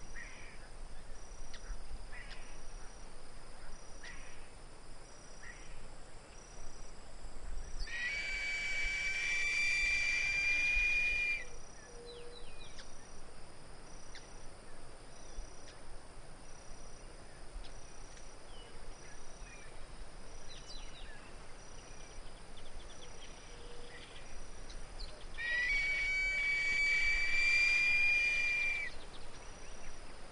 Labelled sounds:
Great Black Hawk (Buteogallus urubitinga)
- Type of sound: call